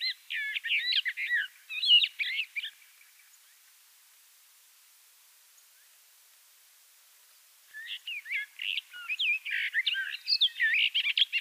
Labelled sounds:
Grey Thrasher (Toxostoma cinereum)
- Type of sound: song